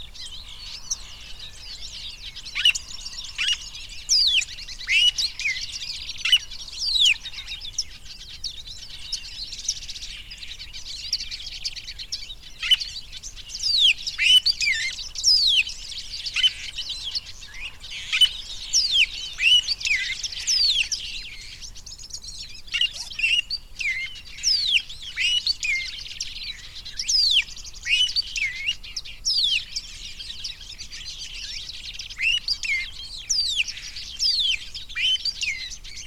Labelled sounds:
Yellow-rumped Marshbird (Pseudoleistes guirahuro)